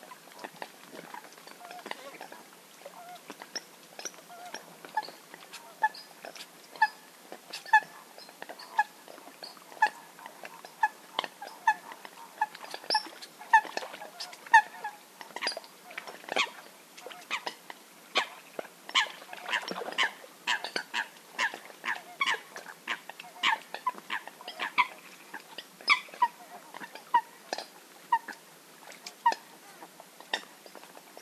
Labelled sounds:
Eurasian Coot (Fulica atra)
- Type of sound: call